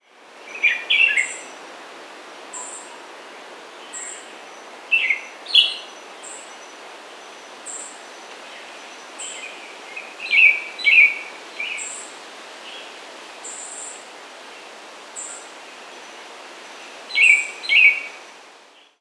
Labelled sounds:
Red-whiskered Bulbul (Pycnonotus jocosus)
- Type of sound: song
- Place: Forêt de Mare Longue, Saint-Philippe, Reunion Island, France
- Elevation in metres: 30
- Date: 2017-09-27 08:30